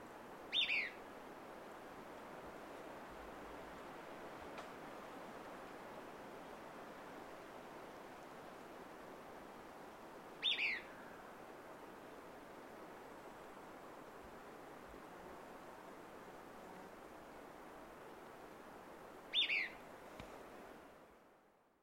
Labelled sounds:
Chilean Elaenia (Elaenia chilensis)
- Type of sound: song
- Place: Lago inferior, Cochamo, Llanquihue, Los Lagos, Chile
- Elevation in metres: 460
- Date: 2019-10-25 09:30